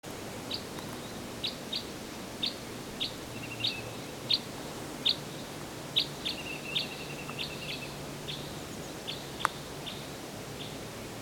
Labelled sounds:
Red Crossbill (Loxia curvirostra)
- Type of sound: flight call
- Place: Zvenigovskiy rayon, Respublika Mariy El, Russian Federation
- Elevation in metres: 80
- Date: 2015-03-15 08:30